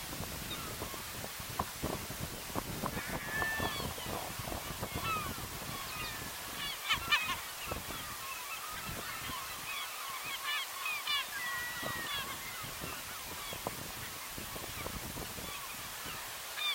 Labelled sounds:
American Herring Gull (Larus smithsonianus)